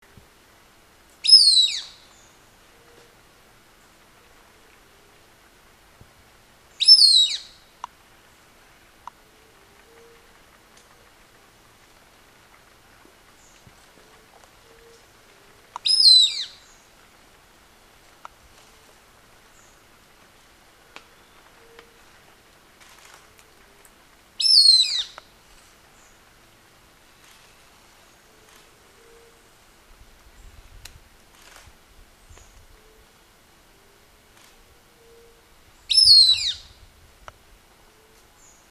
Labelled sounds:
White-rumped Hawk (Parabuteo leucorrhous)
- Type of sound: call
- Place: above RNA El Dorado, Sierra de Santa Marta, Magdalena, Colombia
- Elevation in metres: 2100
- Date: 2010-02-07 16:00